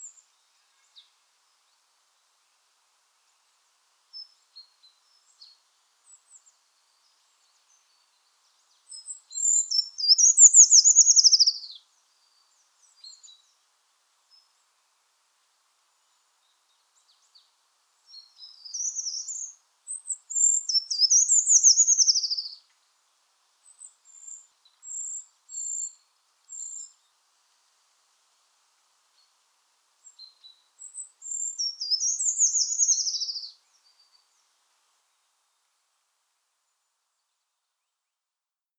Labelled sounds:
Eurasian Treecreeper (Certhia familiaris)